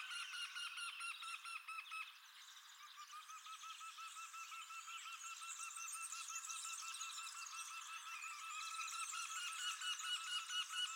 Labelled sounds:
Eurasian Wryneck (Jynx torquilla)
- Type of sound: begging call